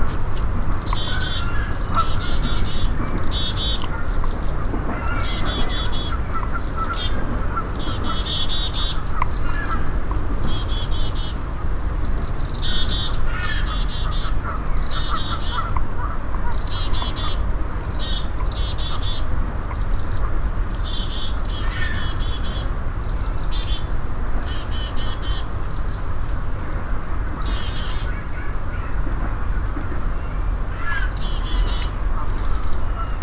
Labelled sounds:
Black-capped Chickadee (Poecile atricapillus)